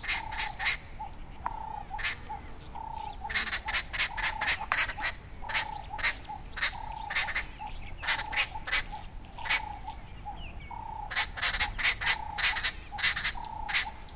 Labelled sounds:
Arrow-marked Babbler (Turdoides jardineii)
- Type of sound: call